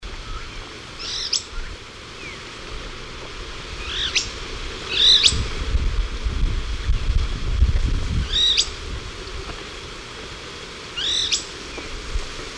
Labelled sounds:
Baird's Flycatcher (Myiodynastes bairdii)
- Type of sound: song
- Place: Guayas: Colinas de Engunga, Ecuador
- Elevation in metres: 300
- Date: 1992-08-25